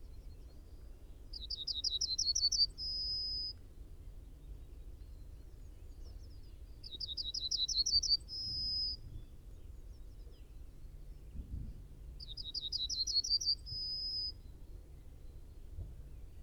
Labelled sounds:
Yellowhammer (Emberiza citrinella)